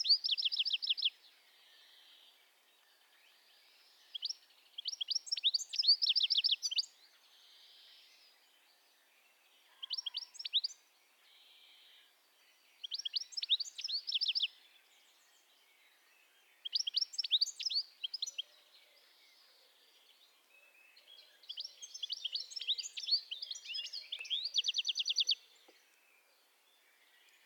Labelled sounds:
European Goldfinch (Carduelis carduelis)
- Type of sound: song